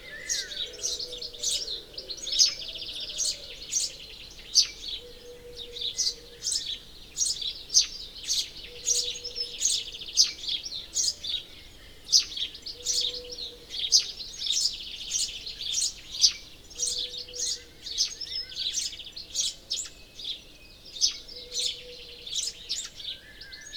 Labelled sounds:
Eurasian Tree Sparrow (Passer montanus)
- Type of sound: call